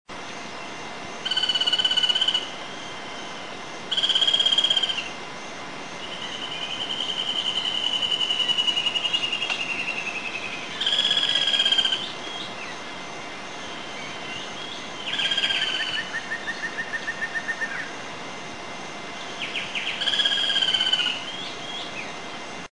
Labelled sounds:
Chestnut-crowned Foliage-gleaner (Automolus rufipileatus)
- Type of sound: song
- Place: Reserva de Desenvolvimento Sustentável Amanã, Amazonas, Brazil
- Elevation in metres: 70
- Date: 2004-02-24 08:30